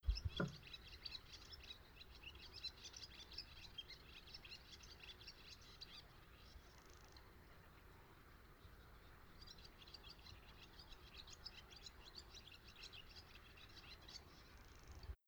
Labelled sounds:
Barn Swallow (Hirundo rustica)
- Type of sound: flight call
- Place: Yeşilhisar, Kayseri, Turkey
- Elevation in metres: 1100
- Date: 2019-06-05 09:30